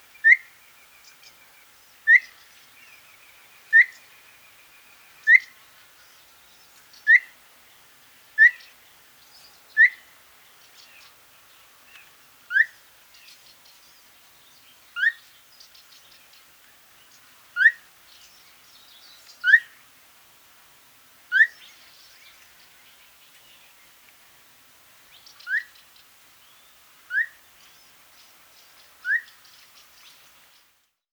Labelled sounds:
Phainopepla (Phainopepla nitens)
- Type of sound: call